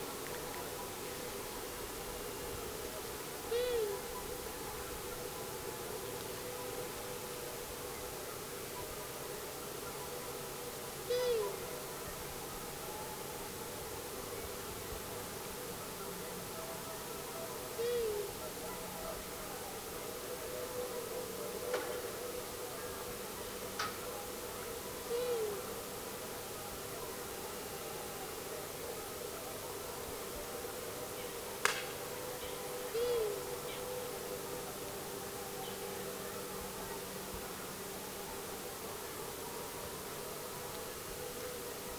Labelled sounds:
Long-eared Owl (Asio otus)